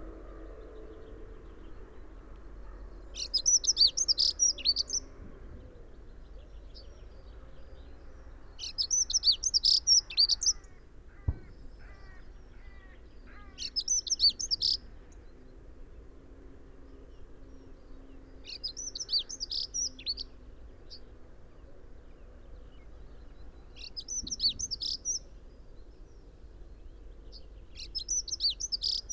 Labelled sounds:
Dunnock (Prunella modularis)
- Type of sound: song